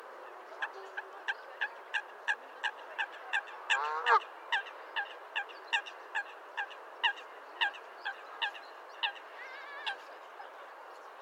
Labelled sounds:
Eurasian Coot (Fulica atra)
- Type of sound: call
- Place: Sausset Park (near Aulnay-sous-Bois), Seine-Saint-Denis, Île-de-France, France
- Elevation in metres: 70
- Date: 2022-04-20 16:30